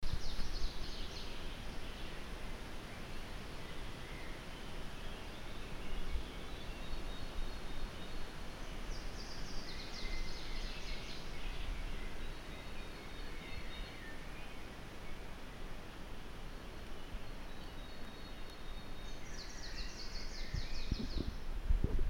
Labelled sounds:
Greenish Warbler (Phylloscopus trochiloides)
- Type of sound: song
- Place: Olsztyn, Olsztyn, warmińsko-mazurskie, Poland
- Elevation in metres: 110
- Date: 2019-06-02 09:00